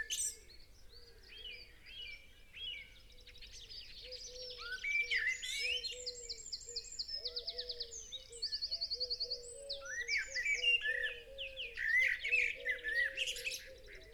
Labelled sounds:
Common Blackbird (Turdus merula)
- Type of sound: song